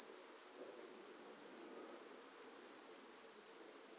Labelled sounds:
Common Sandpiper (Actitis hypoleucos)
- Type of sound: nocturnal flight call
- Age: adult
- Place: Arrondissement Brugge (near Brugge), West-Vlaanderen, Vlaams Gewest, Belgium
- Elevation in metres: 10
- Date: 2024-05-04 22:00